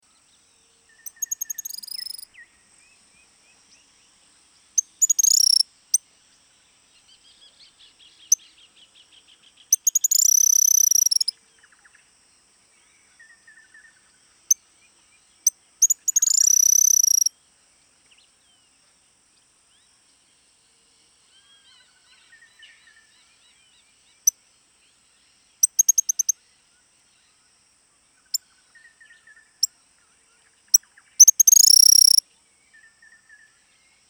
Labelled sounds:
Cattle Tyrant (Machetornis rixosa)
- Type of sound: call
- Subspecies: rixosa
- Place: Porto Jofre, Mato Grosso, Brazil
- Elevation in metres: 110
- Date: 2012-10-14 05:40
- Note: natural vocalizations; calls from a pair of birds perched on the rail of a boardwalk through a large marsh